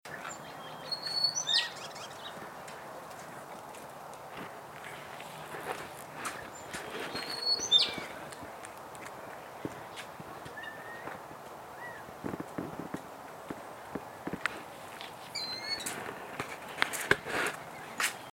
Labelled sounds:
Common Starling (Sturnus vulgaris)
- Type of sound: call
- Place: Phoenix, Maricopa County, Arizona, United States
- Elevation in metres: 400
- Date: 2017-12-03 10:00
- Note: The Starling was making all sorts of interesting calls mimicking other birds. I heard it copy a Killdeer and had to try to capture it, which I did about 15 seconds in on this file. The Desert Botanical Gardens is a sonoran desert park in Tempe, AZ